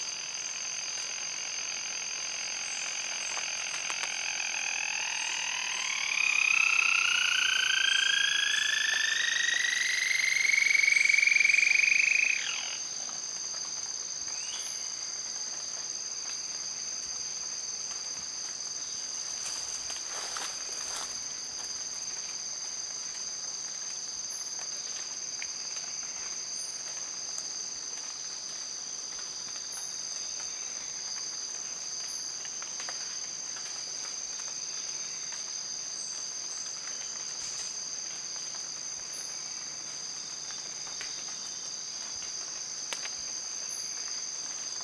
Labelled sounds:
Cinnamon-rumped Foliage-gleaner (Philydor pyrrhodes)
- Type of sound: song